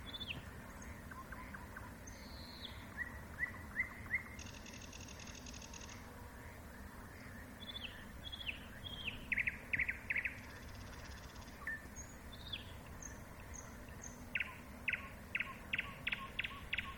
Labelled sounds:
Thrush Nightingale (Luscinia luscinia)
- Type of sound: song